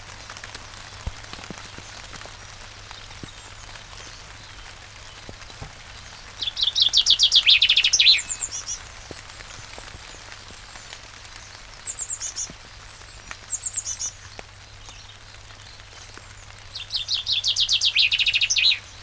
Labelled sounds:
Common Chaffinch (Fringilla coelebs)